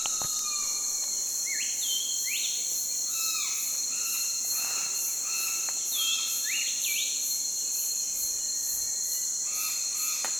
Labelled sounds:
Blue-crowned Racket-tail (Prioniturus discurus)
- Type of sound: call
- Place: Sibaliw Research Station Panay, Philippines
- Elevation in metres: 700
- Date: 2017-03-21 08:30